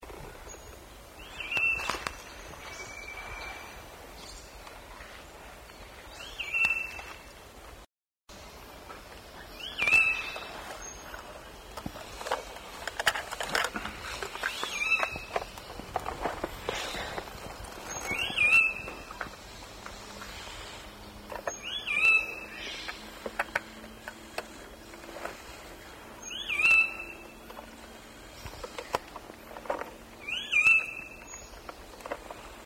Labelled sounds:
Brehm's Tiger Parrot (Psittacella brehmii)
- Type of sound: call
- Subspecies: pallida
- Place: "Ambua Lodge" area, Southern Highlands Province, Papua New Guinea
- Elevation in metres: 2440
- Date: 1996-08-12
- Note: Reference: NG5: 16:25-17:20